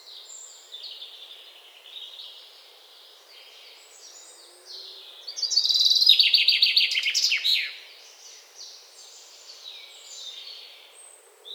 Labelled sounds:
Common Chaffinch (Fringilla coelebs)